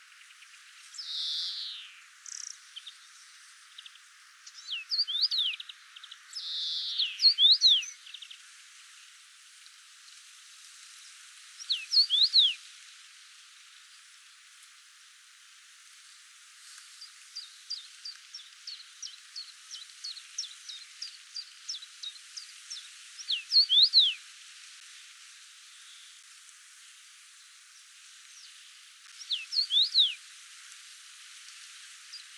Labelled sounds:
Common Rosefinch (Carpodacus erythrinus)
- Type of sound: song